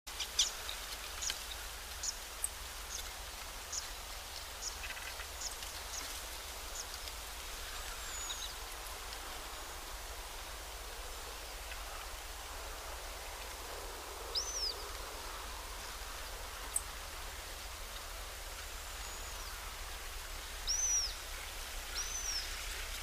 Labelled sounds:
Montagu's Harrier (Circus pygargus)
- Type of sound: call
- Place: bollullos par del condado, huelva, andalucía, Spain
- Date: 2016-06-25